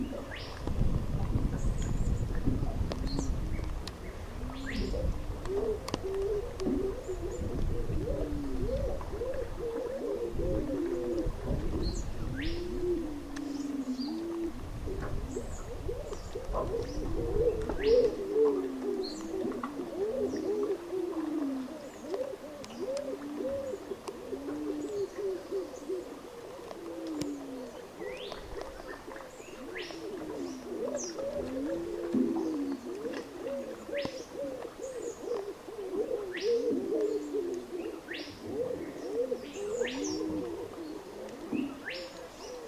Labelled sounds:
Mangrove Golden Whistler (Pachycephala melanura)
- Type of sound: call, waves
- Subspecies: dahli
- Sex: male
- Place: Restorf Island, Kimbe Bay, New Britain, Papua New Guinea
- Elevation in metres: 0
- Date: 2018-07-12 09:00
- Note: Calling from beachside vegetation, not sure which subspecies is here as a female seen later had a greyish-white throat, broad grey breast and and yellow underside of tail, plus a faint pale eyebrow in front of the eye